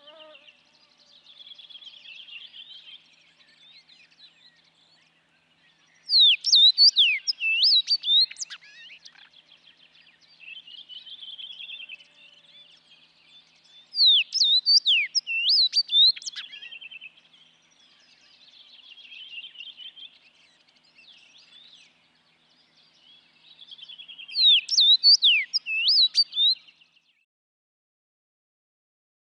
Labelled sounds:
Common Rosefinch (Carpodacus erythrinus)
- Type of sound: song